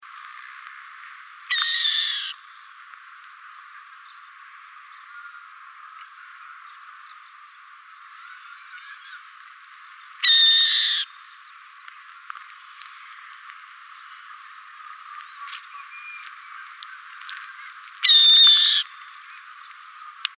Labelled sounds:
Burrowing Owl (Athene cunicularia)
- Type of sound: song
- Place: Formosa, Formosa, Goiás, Brazil
- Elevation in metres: 900
- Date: 2014-10-20 17:43